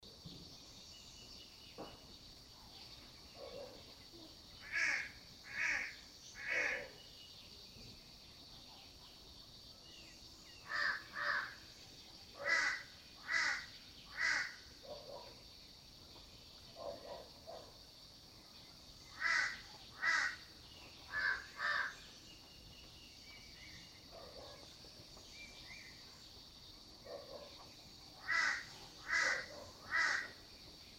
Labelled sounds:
Large-billed Crow (Corvus macrorhynchos)
- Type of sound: call
- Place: 20th Mile, Pedong, West Bengal, India
- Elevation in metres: 1700
- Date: 2017-06-29 07:39